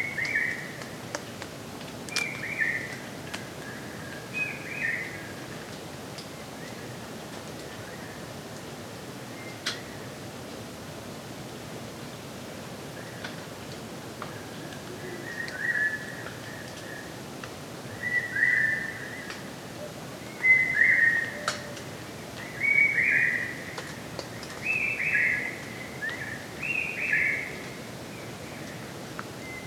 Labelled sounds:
Large Hawk-Cuckoo (Hierococcyx sparverioides)
- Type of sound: song